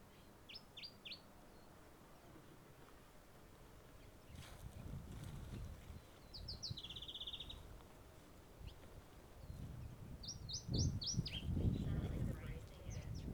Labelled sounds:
Brown Woodland Warbler (Phylloscopus umbrovirens)
- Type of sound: song
- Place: Bani Aamer, Mesaan, Makkah Province, Saudi Arabia
- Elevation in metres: 2100
- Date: 2021-09-25 09:30